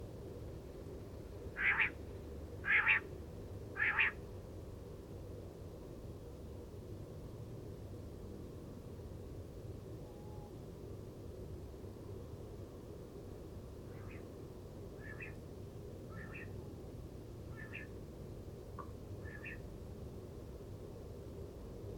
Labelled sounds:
Common Quail (Coturnix coturnix)
- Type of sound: flight call, nocturnal flight call
- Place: Arrondissement de Caen (near Feuguerolles-Bully), Calvados, Normandie, France
- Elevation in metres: 60
- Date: 2022-05-20 01:19